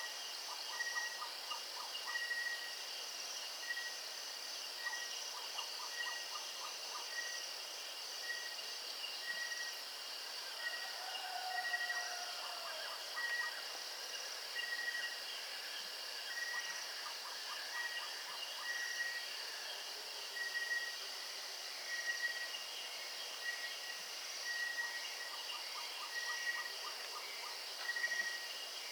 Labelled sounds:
Bates's Nightjar (Caprimulgus batesi)
- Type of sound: song